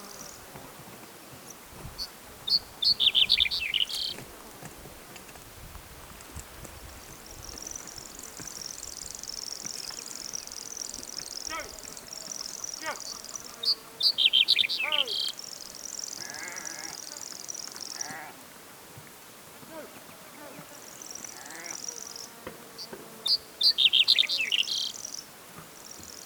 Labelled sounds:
Red-headed Bunting (Emberiza bruniceps)
- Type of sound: song